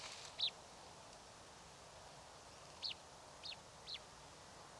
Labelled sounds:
Richard's Pipit (Anthus richardi)
- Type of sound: call, flight call
- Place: Mas Chauvet / ISTRES, France
- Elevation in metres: 30
- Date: 2021-11-21 10:00